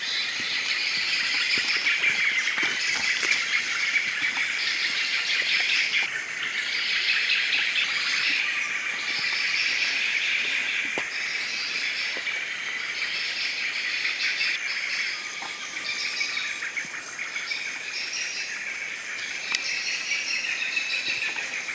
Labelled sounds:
White-fronted Nunbird (Monasa morphoeus)
- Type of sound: song
- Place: Linha C-30, Canutama, AM, Brazil
- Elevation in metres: 90
- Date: 2023-08-06 10:50